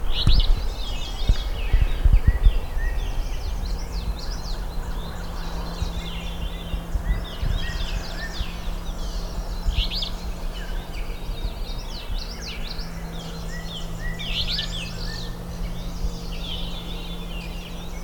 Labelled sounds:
Alder Flycatcher (Empidonax alnorum)
- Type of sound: song
- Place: United States Michigan, Port Huron SGA, United States
- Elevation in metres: 250
- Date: 2008-05-29 09:00